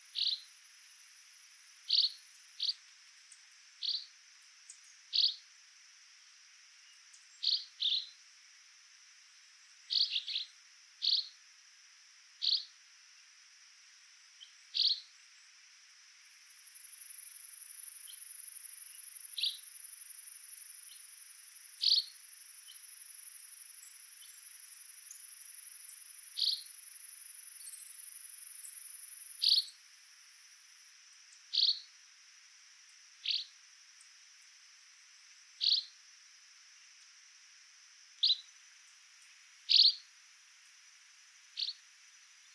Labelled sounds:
Southern Rough-winged Swallow (Stelgidopteryx ruficollis)
- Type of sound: call